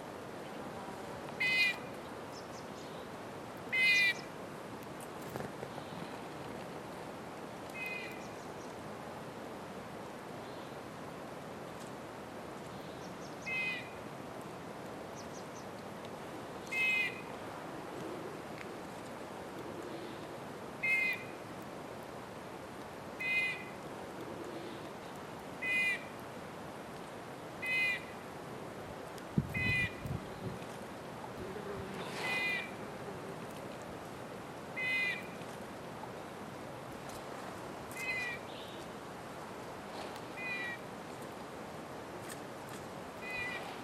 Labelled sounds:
Little Rush Warbler (Bradypterus baboecala)
- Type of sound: alarm call